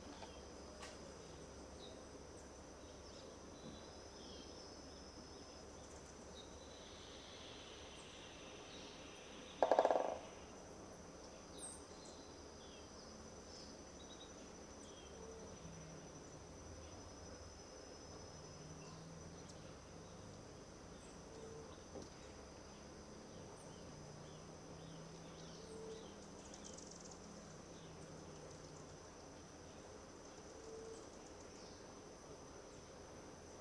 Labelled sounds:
Guayaquil Woodpecker (Campephilus gayaquilensis)